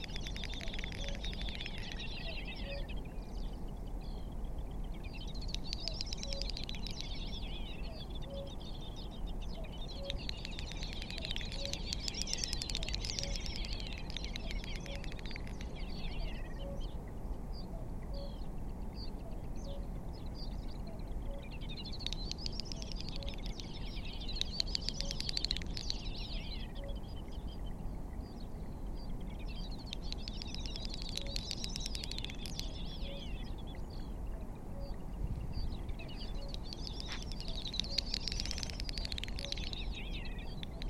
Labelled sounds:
Great Snipe (Gallinago media)